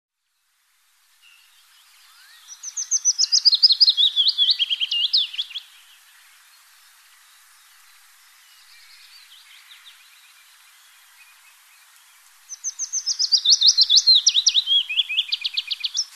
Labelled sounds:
Willow Warbler (Phylloscopus trochilus)
- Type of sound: song
- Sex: male
- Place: Biervliet, Terneuzen, Zeeland, Netherlands
- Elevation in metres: 0
- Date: 2011-04-16 11:00
- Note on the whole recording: Locatie: Biervliet, Braakman natuurinrichting